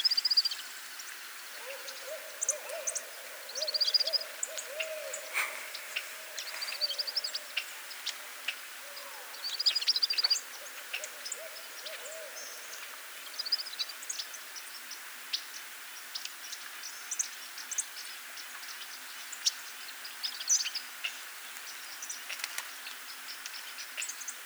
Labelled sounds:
Dark-eyed Junco (Junco hyemalis)